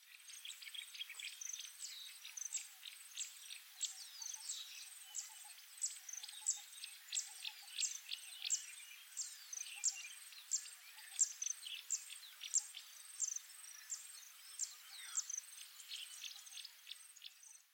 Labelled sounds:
Zitting Cisticola (Cisticola juncidis)
- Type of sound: song
- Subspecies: uropygialis
- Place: Ngalou, Palmarin, Fatick, Senegal
- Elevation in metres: 10
- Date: 2016-08-20 08:30
- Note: Complete song sequence by a single bird flying over, then landing nearby